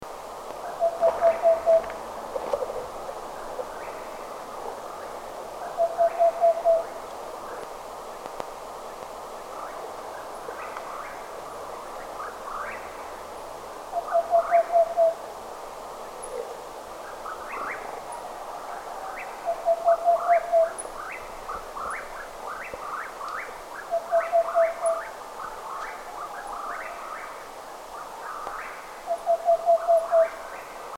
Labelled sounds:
Whiskered Screech Owl (Megascops trichopsis)
- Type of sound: song
- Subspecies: trichopsis
- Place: Reserva de la Chara Pinta (Tufted Jay Preserve), Sinaloa, Mexico
- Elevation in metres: 2200
- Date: 2015-04-15 05:26